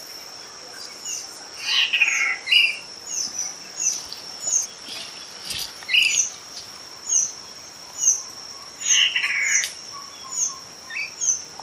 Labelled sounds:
Squirrel Cuckoo (Piaya cayana)
- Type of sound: call
- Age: adult
- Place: Reserva do Setor Sítio de Recreio Caraíbas-Goiânia, Goiás, Brazil
- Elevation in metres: 750
- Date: 2022-02-22 17:44